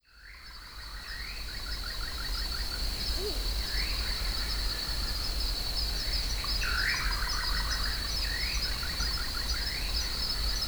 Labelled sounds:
Black-banded Owl (Strix huhula)
- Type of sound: song
- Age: adult
- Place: Brasilia, Federal District, Brazil
- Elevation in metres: 950
- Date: 2023-09-24 05:14
- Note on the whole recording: Strix huhula não é ouvida no período de 2:04 a 4:07 Bubo virginianus ouvida nos seguintes minutos:segundos: 2:21, 3:16, 4:05, 5:12, 5:36 Cerrado, mata seca